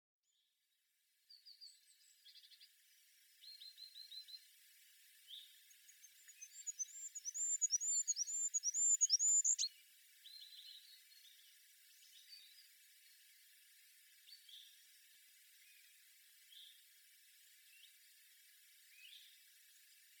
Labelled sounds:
Goldcrest (Regulus regulus)
- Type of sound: song
- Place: Longway, Netherlands
- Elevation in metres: 0
- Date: 1987-07-03
- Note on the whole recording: Longway, 3 juli. from:"Zangers op Terschelling in 1987",2004, Rombout de Wijs